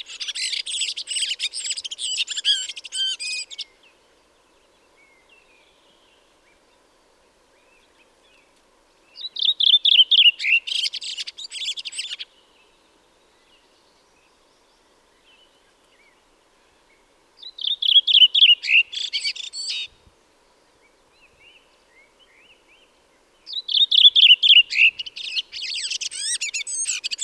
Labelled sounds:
Redwing (Turdus iliacus)